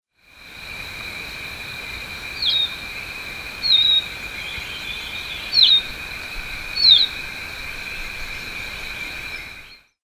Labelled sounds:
Siberian Rubythroat (Calliope calliope)
- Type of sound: call
- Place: Datieliao Gu Dao, Daxi Township, Taoyuan County, Taiwan
- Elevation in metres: 200
- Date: 2009-03-12 06:00